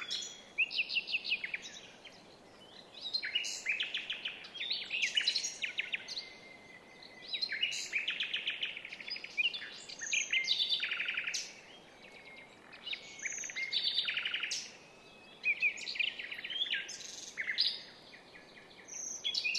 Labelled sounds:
Common Nightingale (Luscinia megarhynchos)
- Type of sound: song